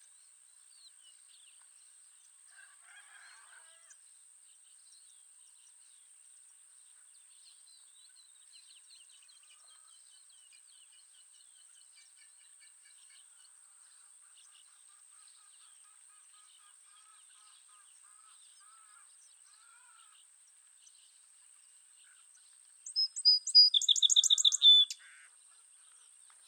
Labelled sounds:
Song Sparrow (Melospiza melodia)
- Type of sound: song